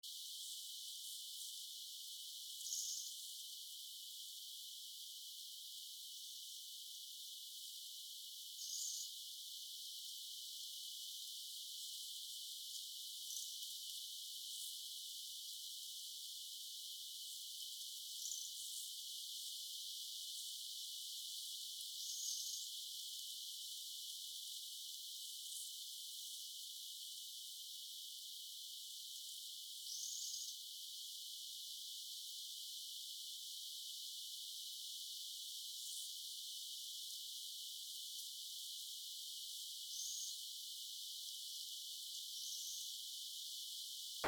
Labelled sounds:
Mistle Thrush (Turdus viscivorus)
- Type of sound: call
- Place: Abchasia, Gory, Georgia
- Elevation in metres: 1800
- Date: 2014-08-22 14:30